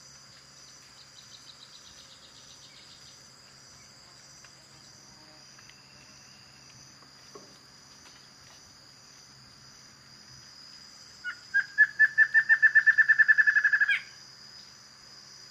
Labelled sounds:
Chestnut-backed Antshrike (Thamnophilus palliatus)
- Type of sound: song